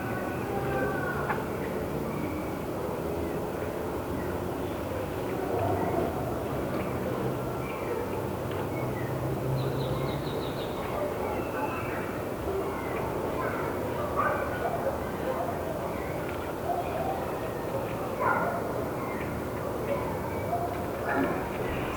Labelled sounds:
Great-tailed Grackle (Quiscalus mexicanus)